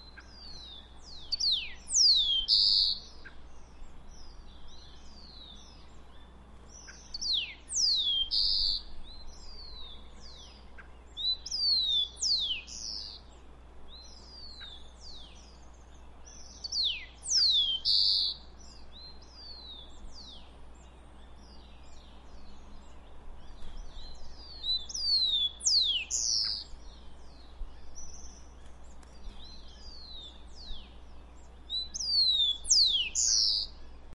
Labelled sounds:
Rufous-collared Sparrow (Zonotrichia capensis)
- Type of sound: song